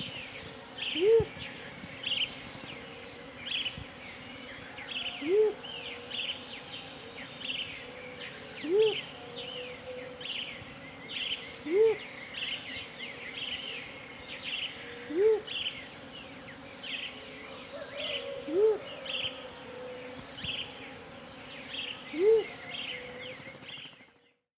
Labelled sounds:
Whooping Motmot (Momotus subrufescens)
- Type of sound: song
- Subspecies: subrufescens
- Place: Mana Dulce, Cundinamarca, Colombia
- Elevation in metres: 380
- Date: 2020-03-04 06:00